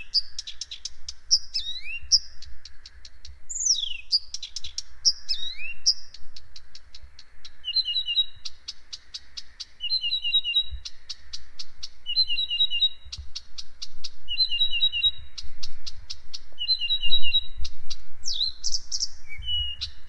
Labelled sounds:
Blyth's Reed Warbler (Acrocephalus dumetorum)